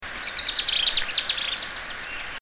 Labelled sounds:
Buff-winged Cinclodes (Cinclodes fuscus)
- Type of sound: song
- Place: Valle Challhuaco, Bariloche (PN Nahuel Huapi), Río Negro, Argentina
- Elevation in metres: 1500
- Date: 2012-11-10
- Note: Figure 3a (Lopez-Lanus in press). C. l. BLL359/27